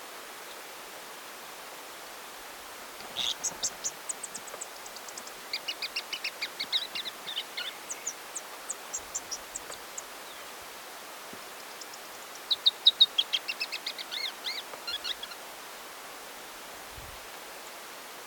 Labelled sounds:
Bright-rumped Yellow Finch (Sicalis uropigyalis)
- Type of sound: song
- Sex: male, uncertain
- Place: Charazani (near Estancia Jiskha Khara Kkota), Bautista Saavedra, Departamento de La Paz, Bolivia
- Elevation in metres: 4600
- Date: 2021-12-13 12:30